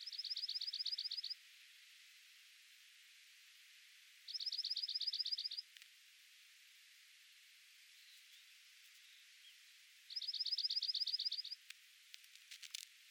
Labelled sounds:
Dark-eyed Junco (Junco hyemalis)
- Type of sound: song